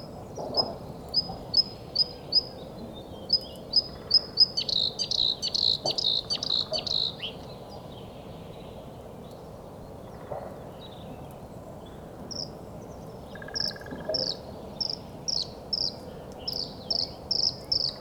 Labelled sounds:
Bluethroat (Luscinia svecica)
- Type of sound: song